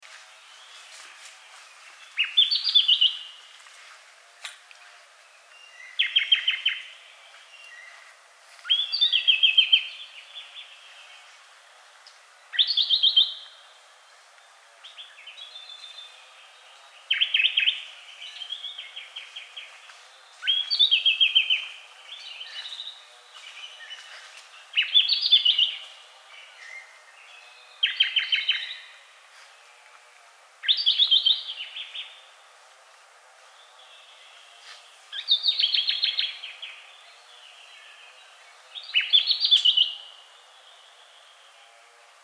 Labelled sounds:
Island Thrush (Turdus poliocephalus)
- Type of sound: song
- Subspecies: versteegi
- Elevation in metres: 2700
- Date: 2013-07-24 13:55
- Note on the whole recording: Although not actually seen singing, this was a fairly common species in this area. Same bird as XC204159